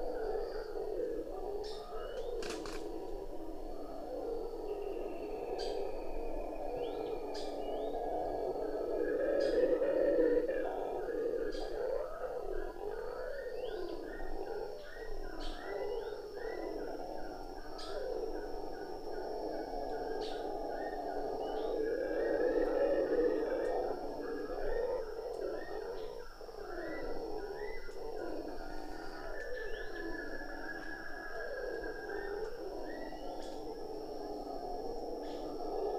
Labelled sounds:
Ferruginous Pygmy Owl (Glaucidium brasilianum)
- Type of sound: song